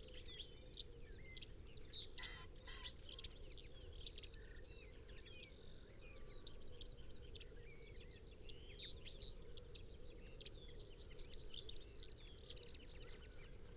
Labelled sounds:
Corn Bunting (Emberiza calandra)
- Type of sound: song